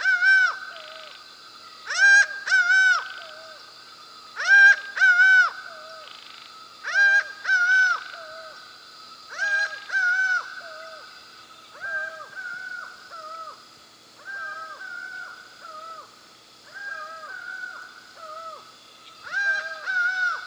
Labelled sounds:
Laughing Falcon (Herpetotheres cachinnans)
- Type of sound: duet